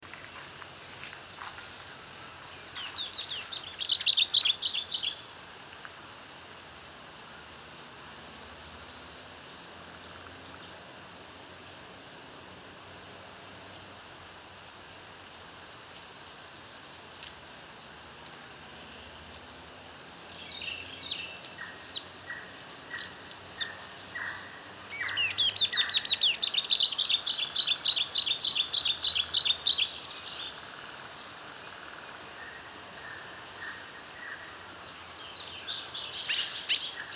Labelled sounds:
Strong-billed Honeyeater (Melithreptus validirostris)
- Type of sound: call
- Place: Sheffield, Kentish Council, Tasmania, Australia
- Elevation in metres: 340
- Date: 2020-07-02 09:00